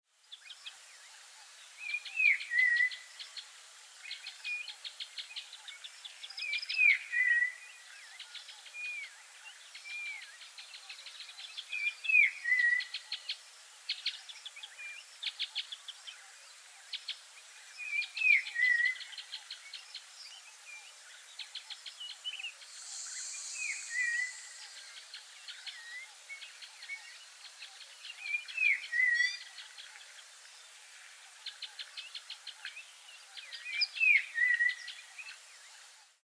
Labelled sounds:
Black-crowned Tchagra (Tchagra senegalus)
- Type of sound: song
- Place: Bugungu Airstrip, Murchinson Falls National Park, Uganda
- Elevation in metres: 750
- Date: 2015-03-12 07:45